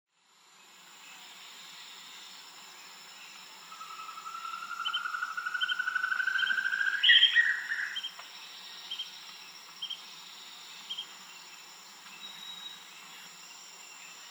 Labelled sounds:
Greyish Mourner (Rhytipterna simplex)
- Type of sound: song
- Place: ARCC, Madre de Dios, Peru
- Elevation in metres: 240
- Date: 2013-02-27 06:59